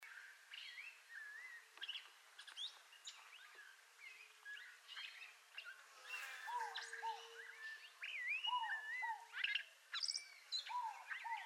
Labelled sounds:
Rufous-backed Thrush (Turdus rufopalliatus)
- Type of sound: call, song
- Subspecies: rufopalliatus
- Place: Cañón Cieneguilla, Alamos, Sonora, MX, Mexico
- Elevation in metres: 400
- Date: 2018-05-14 06:34
- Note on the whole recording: multiple birds present; complex song at start (low gain), calls, interval shortened at 0:27; more complex song then loud whistles by some and more complex song by others, apparently including vocal appropriation